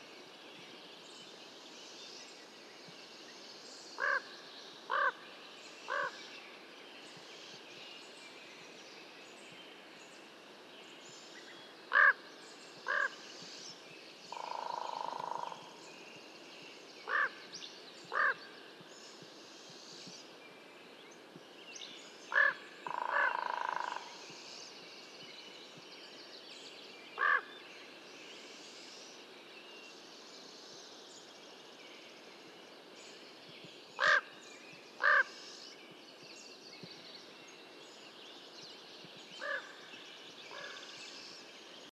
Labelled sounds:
Northern Raven (Corvus corax)
- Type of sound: call